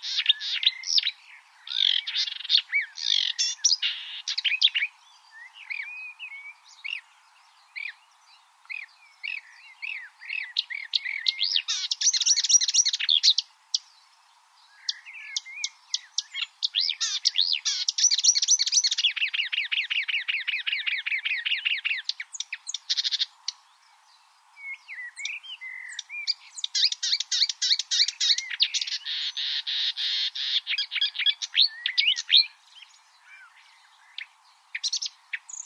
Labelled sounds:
Marsh Warbler (Acrocephalus palustris)
- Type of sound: song